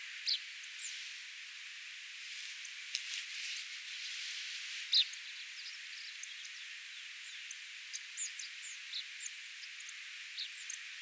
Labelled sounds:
Richard's Pipit (Anthus richardi)
- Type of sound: call
- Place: Baikal Ringing Station, Tankhoy, Irkutsk, Russian Federation
- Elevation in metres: 440
- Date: 2018-05-23 07:27